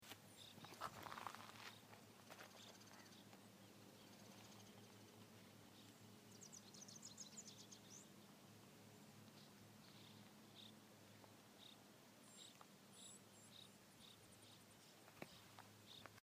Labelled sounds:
Rufous-crowned Sparrow (Aimophila ruficeps)
- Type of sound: call, song
- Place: Poway, San Diego County, California, United States
- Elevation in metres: 280
- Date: 2015-06-05 18:30